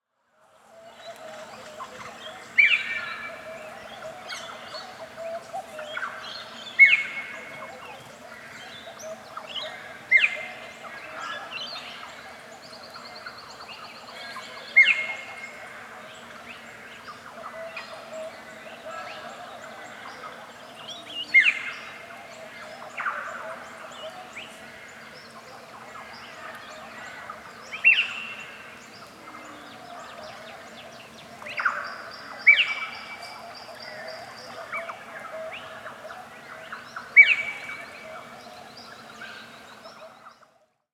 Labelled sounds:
Australasian Figbird (Sphecotheres vieilloti)
- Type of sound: call
- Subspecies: flaviventris
- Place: Twelve Mile Lagoon, Lakefield National Park, Queensland, Australia
- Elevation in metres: 50
- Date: 2018-09-04 10:00